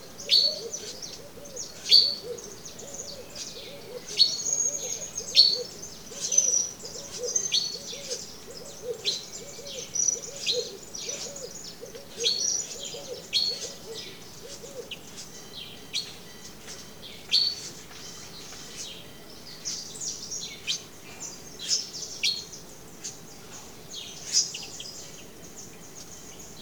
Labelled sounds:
Compact Weaver (Ploceus superciliosus)
- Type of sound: call
- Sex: male
- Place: Gwarimpa, Abuja Municipal Area Council, Federal Capital Territory, Nigeria
- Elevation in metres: 480
- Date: 2021-08-07 17:00